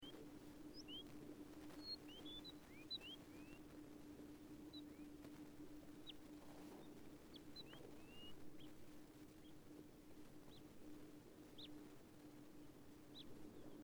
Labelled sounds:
Black-crowned Sparrow-Lark (Eremopterix nigriceps)
- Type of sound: song
- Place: Al Madinah Province, Saudi Arabia
- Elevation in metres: 40
- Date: 2018-11-13 10:00